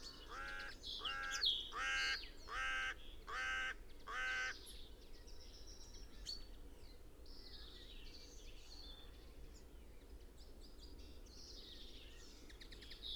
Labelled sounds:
Carrion Crow (Corvus corone)
- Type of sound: call
- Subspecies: corone
- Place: Ryedale District (near West Lutton), North Yorkshire, England, United Kingdom
- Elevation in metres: 90
- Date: 2022-05-12 06:08